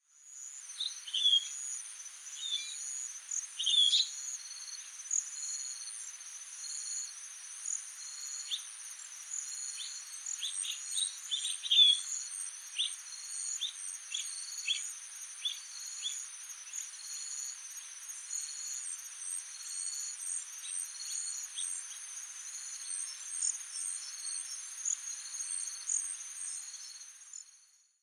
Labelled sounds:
Striated Swallow (Cecropis striolata)
- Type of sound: call, song
- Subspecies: stanfordi
- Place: Phone Ngeun, Vang Vieng, Vientiane Province, Laos
- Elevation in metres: 240
- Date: 2023-01-11 17:15
- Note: 2-3 birds calling/singing while flying over fields near base of cliffs